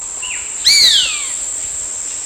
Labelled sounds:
Crane Hawk (Geranospiza caerulescens)
- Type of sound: call
- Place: Caño Colorado, Monagas, Venezuela
- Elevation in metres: 0
- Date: 1994-03-31
- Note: ID certainty 100%. (Archiv. tape 8 side B track 38 seq. A)